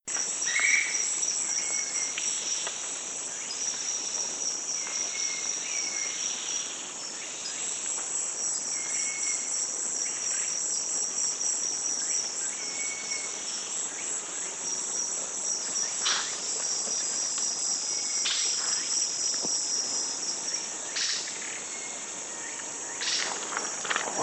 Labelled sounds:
White-chinned Woodcreeper (Dendrocincla merula)
- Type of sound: call
- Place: Zancudococha, Orellana, Ecuador
- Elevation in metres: 200
- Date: 2014-05-01 15:00
- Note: Terra firme forest. Heard calling a different call from this and taped in. The first call in this cut was what we first heard, the rest calls after playback. All calls in this cut after playback